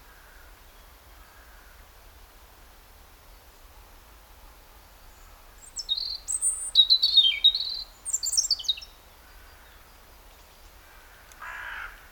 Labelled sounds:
European Robin (Erithacus rubecula)
- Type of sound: song